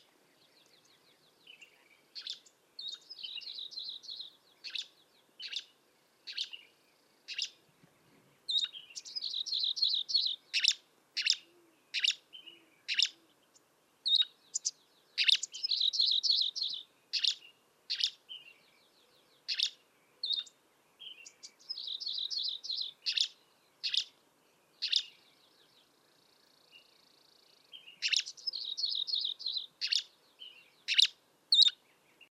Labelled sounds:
Black-throated Grey Warbler (Setophaga nigrescens)
- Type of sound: dawn song